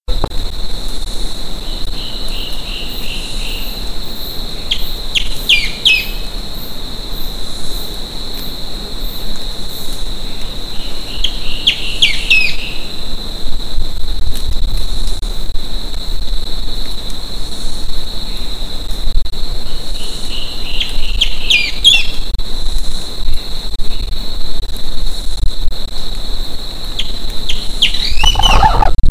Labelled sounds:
Serra do Mar Tyrant-Manakin (Neopelma chrysolophum)
- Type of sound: song
- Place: Parque Estadual do Ibitipoca, Brazil
- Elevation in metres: 1400
- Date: 2011-12-19
- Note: morning